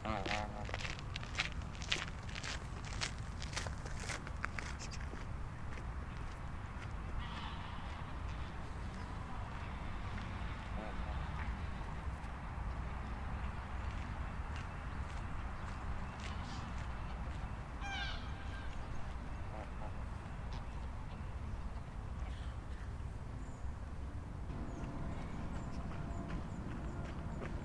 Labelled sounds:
Greylag Goose (Anser anser)
- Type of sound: call